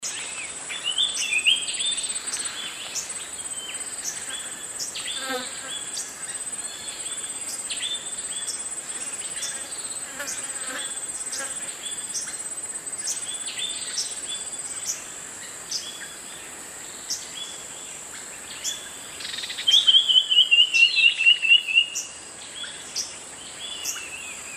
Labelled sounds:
Ashy Tailorbird (Orthotomus ruficeps)
- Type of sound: alarm call, song
- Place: KSNP; Kuala Selangor, Selangor, Malaysia
- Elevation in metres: 10
- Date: 2015-11-21 07:00